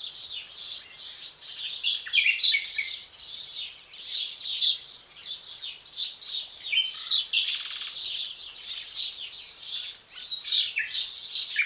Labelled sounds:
House Sparrow (Passer domesticus)